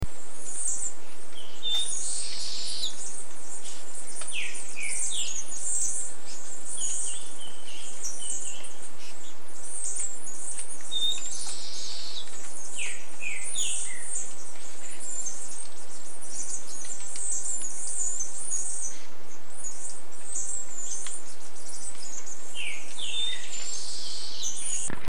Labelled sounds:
Ochre-rumped Antbird (Drymophila ochropyga)
- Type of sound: song
- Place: Reserva Ecológica de Guapiaçu, RJ, Brazil
- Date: 2006-08-08 12:53